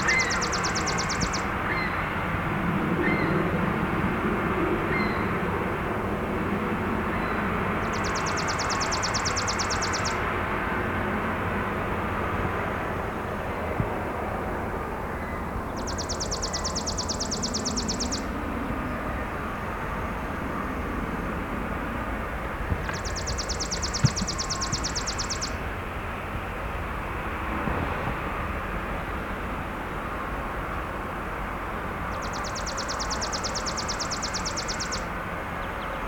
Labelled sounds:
Chipping Sparrow (Spizella passerina)
- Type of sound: song